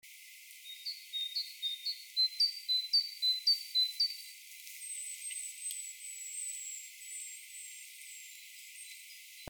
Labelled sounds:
Great Tit (Parus major)
- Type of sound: alarm call, song
- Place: Cheboksary, gorod Cheboksary, Chuvash Republic, Russian Federation
- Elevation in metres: 140
- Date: 2014-03-10 10:00